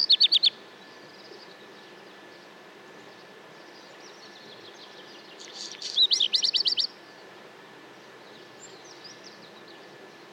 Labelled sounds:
Common Redstart (Phoenicurus phoenicurus)
- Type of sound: song